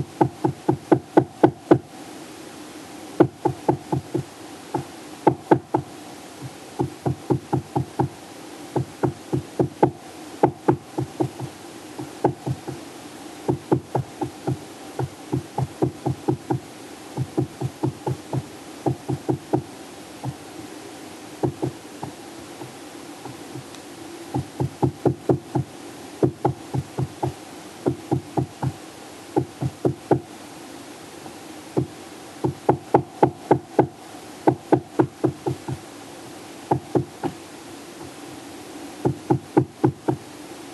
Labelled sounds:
Black Woodpecker (Dryocopus martius)
- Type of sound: drumming